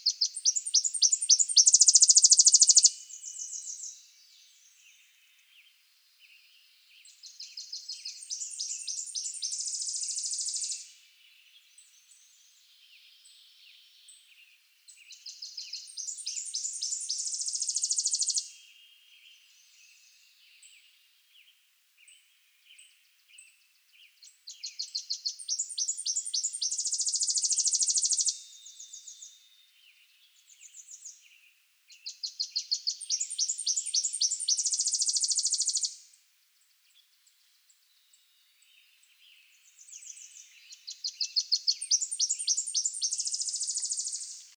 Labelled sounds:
Tennessee Warbler (Leiothlypis peregrina)
- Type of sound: song